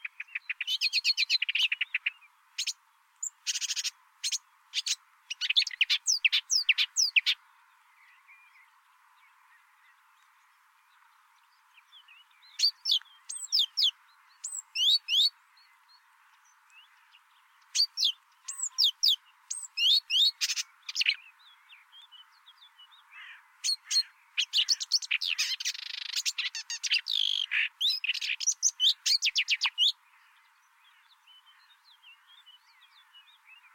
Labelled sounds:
Marsh Warbler (Acrocephalus palustris)
- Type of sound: song